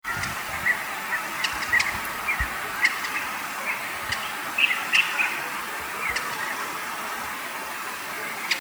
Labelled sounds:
Juba Weaver (Ploceus dichrocephalus)
- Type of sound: call
- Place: Melka Ghuba, Oromia, Ethiopia
- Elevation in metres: 750
- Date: 2015-12-19